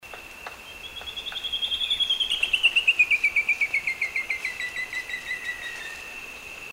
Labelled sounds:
Ivory-billed Woodcreeper (Xiphorhynchus flavigaster)
- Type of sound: song
- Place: Takalik Abaj archeological site, Guatemala
- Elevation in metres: 600
- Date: 2013-03-05 14:00
- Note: Sitting on the side of a tree in the open area of the ruins